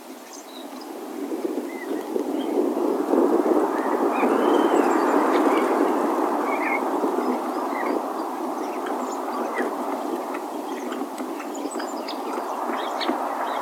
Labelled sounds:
Common Starling (Sturnus vulgaris)